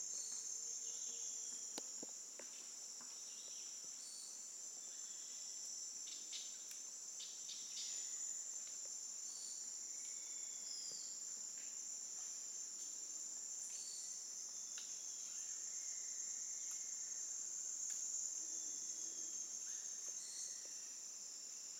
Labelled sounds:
Short-tailed Pygmy Tyrant (Myiornis ecaudatus)
- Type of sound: call
- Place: Cabo Frio, Amazonas, Brazil
- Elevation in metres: 140
- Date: 2018-06-30 06:30